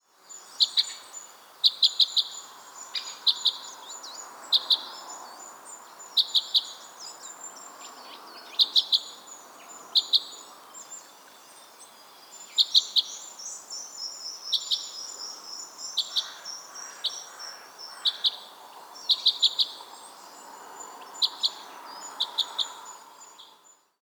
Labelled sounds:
Red Crossbill (Loxia curvirostra)
- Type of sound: call
- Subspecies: balearica
- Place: Puerto de Navacerrada, Cercedilla, Comunidad de Madrid, Spain
- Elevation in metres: 1800
- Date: 2016-08-19 10:10